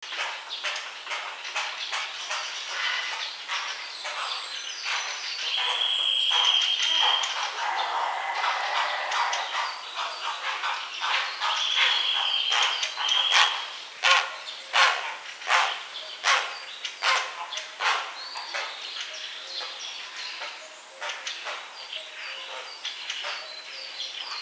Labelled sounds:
Grey Heron (Ardea cinerea)
- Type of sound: begging call, call, flight call
- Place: Grünsink (near Hofstetten), Landsberg am Lech, Oberbayern, Bayern, Germany
- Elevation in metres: 650
- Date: 2016-04-20 09:34
- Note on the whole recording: Same location and scenery as in XC261369 in 2015. Calls of adults and begging calls of the nestlings